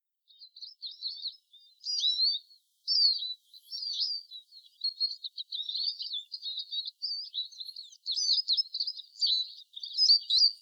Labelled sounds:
Eurasian Siskin (Spinus spinus)
- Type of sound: call, song
- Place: Holzwarchetal, Liège, Wallonne, Belgium
- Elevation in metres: 600
- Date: 2015-04-19 11:46